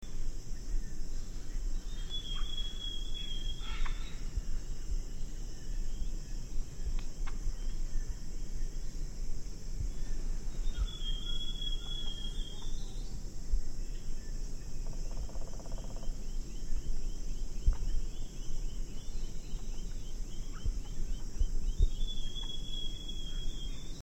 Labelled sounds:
Indigotykknebb (Cyanocompsa cyanoides)
- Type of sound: song
- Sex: male
- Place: Itaituba, Para, Brazil
- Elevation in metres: 180
- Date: 2011-12-03 09:30